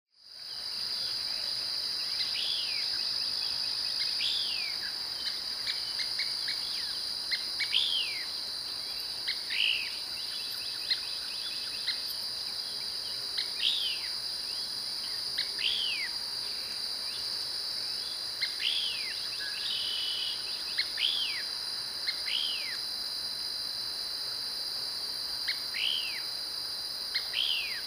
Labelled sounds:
Couch's Kingbird (Tyrannus couchii)
- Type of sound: song
- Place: Salineno, Starr Co., TX, United States
- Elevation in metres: 60
- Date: 2015-05-07 20:27